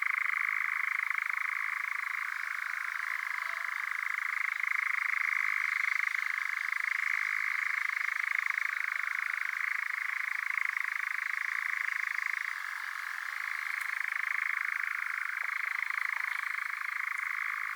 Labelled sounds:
European Nightjar (Caprimulgus europaeus)
- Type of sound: song